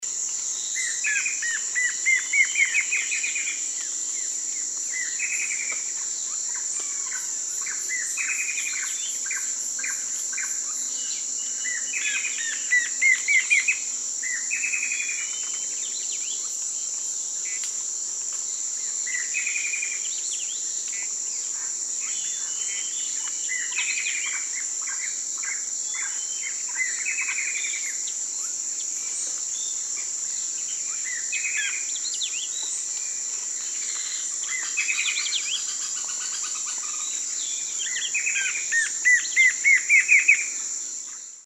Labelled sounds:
Blackish Antbird (Cercomacroides nigrescens)
- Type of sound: female song
- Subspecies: approximans
- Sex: male
- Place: Parque Nacional da Amazônia, Brazil
- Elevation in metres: 50
- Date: 2000-09-05 09:36